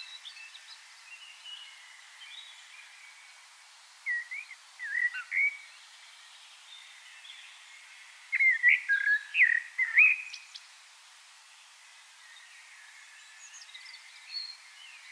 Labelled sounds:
Common Blackbird (Turdus merula)
- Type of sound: song